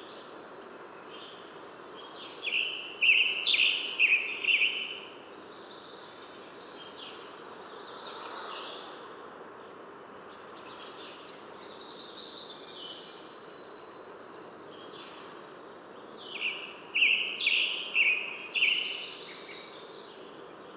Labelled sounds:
Western Tanager (Piranga ludoviciana)
- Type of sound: song